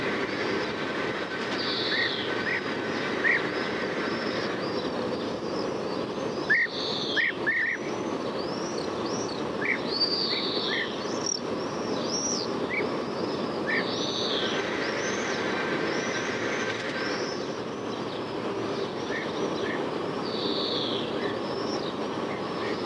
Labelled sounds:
European Bee-eater (Merops apiaster)
- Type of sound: flight call
- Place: Casa Vilanova i la Geltrú, Catalunya, Spain
- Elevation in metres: 20
- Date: 2021-06-22 06:10